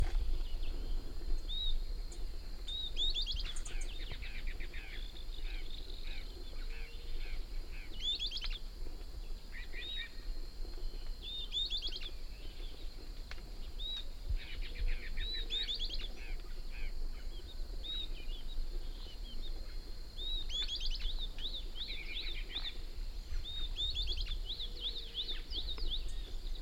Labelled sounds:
Southern Beardless Tyrannulet (Camptostoma obsoletum)
- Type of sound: song, subsong
- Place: Guayaramerin, Vaca Diez, Departamento del Beni, Bolivia
- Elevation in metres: 140
- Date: 2021-08-16 07:02
- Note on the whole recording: on roadside scrub in cerrado